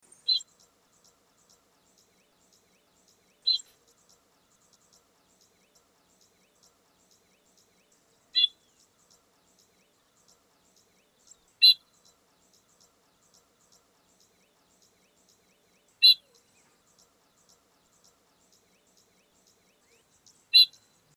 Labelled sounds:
Golden-rumped Euphonia (Chlorophonia cyanocephala)
- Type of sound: song
- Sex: female
- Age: adult
- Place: Quito, Calderón, Pichincha, Ecuador
- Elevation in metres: 2500
- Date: 2020-04-19 07:30